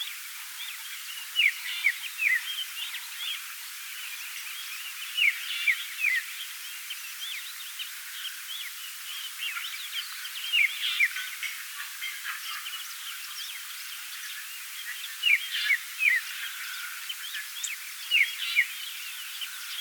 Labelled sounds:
Fork-tailed Drongo (Dicrurus adsimilis)
- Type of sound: song